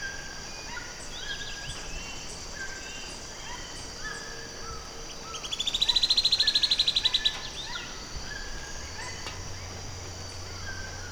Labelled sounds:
Guianan Woodcreeper (Lepidocolaptes albolineatus)
- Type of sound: song
- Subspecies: albolineatus
- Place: Manaus. ZF-2 road, Brazil
- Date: 2009-04-17
- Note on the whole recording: From the tower; after playback. track T2150